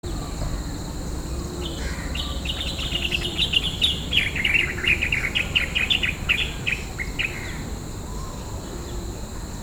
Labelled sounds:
White-browed Bulbul (Pycnonotus luteolus)
- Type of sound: song
- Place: Bardez (near Calangute), North Goa, Goa, India
- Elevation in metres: 10
- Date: 2014-11-27 08:00